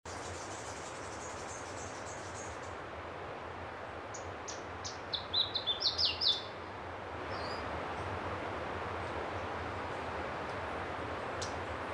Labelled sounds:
Black-crested Warbler (Myiothlypis nigrocristata)
- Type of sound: song
- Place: Bosque Cachil, Peru
- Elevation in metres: 2500
- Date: 2010-07-14 08:03